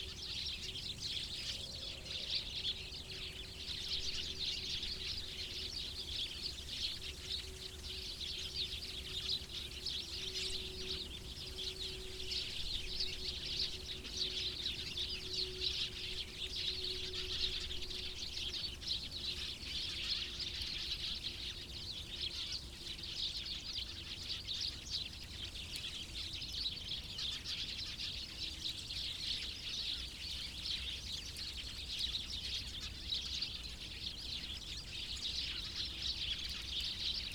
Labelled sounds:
Eurasian Tree Sparrow (Passer montanus)
- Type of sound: call